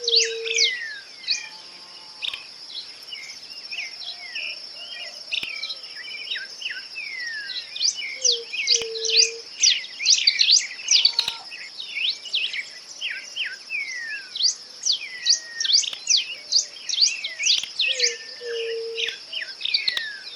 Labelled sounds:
Black-and-rufous Warbling Finch (Poospiza nigrorufa)
- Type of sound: song